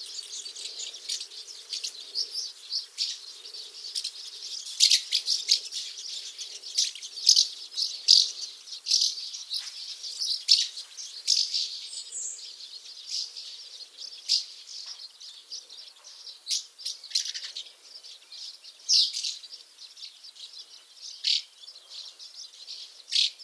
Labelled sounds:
Common House Martin (Delichon urbicum)